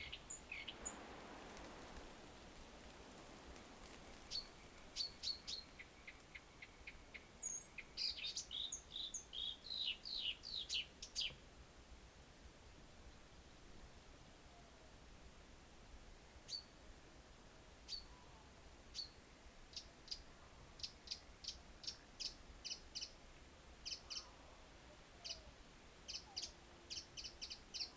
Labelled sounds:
Marsh Warbler (Acrocephalus palustris)
- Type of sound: song